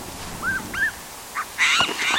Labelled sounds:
Siberian Jay (Perisoreus infaustus)
- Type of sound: alarm call
- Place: Vittjåkk, Arvidsjaur, Norrbotten, Sweden
- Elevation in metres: 550
- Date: 2018-03-14 07:00
- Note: Jay (Garrulus glandarius) like screeching warning call